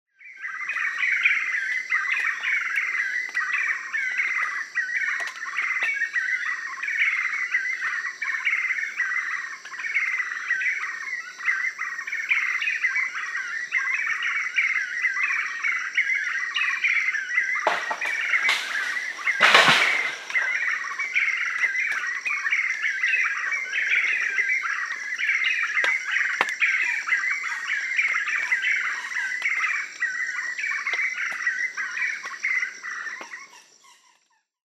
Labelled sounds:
Black-fronted Nunbird (Monasa nigrifrons)
- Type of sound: call, song
- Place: Senador Guiomard, Acre, Brazil
- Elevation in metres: 180
- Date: 2013-07-13 08:00